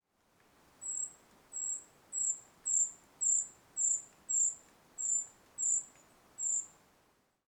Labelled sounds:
Eurasian Treecreeper (Certhia familiaris)
- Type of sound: call
- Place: Escouloubre, Aude, Occitanie, France
- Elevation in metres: 1700
- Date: 2021-01-01 13:25
- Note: r-05 + em272 clippy stereo